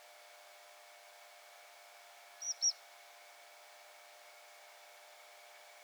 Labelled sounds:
Tree Pipit (Anthus trivialis)
- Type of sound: flight call, nocturnal flight call
- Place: Aljarafe (near Sanlúcar la Mayor), Sevilla, Andalucía, Spain
- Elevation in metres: 140
- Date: 2023-10-03 00:20
- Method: in the hand